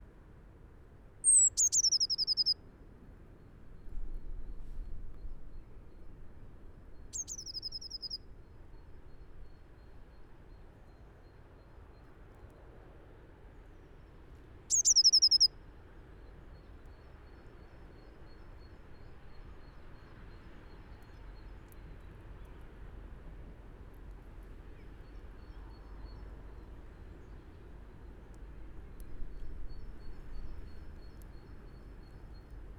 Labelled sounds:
Eurasian Blue Tit (Cyanistes caeruleus)
- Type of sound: song
- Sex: male
- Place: Ryedale District (near Helperthorpe), North Yorkshire, England, United Kingdom
- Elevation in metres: 80
- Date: 2014-02-24 08:59
- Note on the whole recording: Blue tit song ... not filtered ... parabolic ... windy